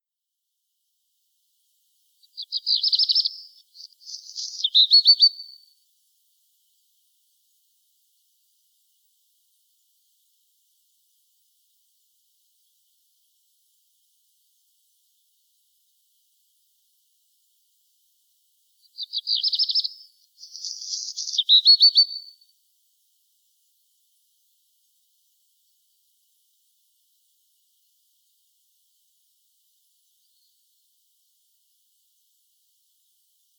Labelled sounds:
Black Redstart (Phoenicurus ochruros)
- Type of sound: song
- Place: Detmold, Lippe, Nordrhein-Westfalen, Germany
- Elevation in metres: 140
- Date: 2016-05-27 03:41